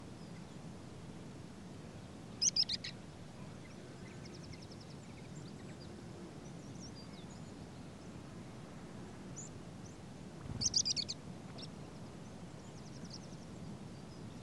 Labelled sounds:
Meadow Pipit (Anthus pratensis)
- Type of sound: flight call
- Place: Ballyvoge, Cork, County Cork, Ireland
- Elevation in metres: 50
- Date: 2022-07-01 07:30